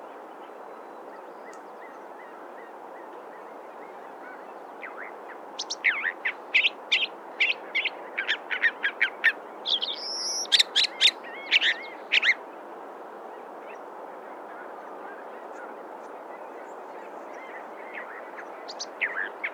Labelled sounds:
California Thrasher (Toxostoma redivivum)
- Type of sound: song